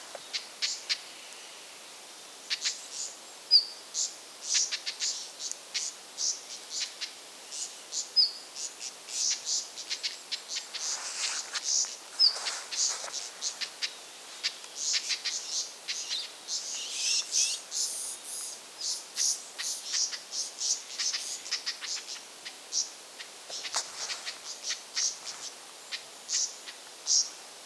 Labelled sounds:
Stejneger's Stonechat (Saxicola stejnegeri)
- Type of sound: begging call, call
- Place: 乌尔旗汗东北(NE Wuerqihan), China
- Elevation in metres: 750
- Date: 2023-07-15 07:56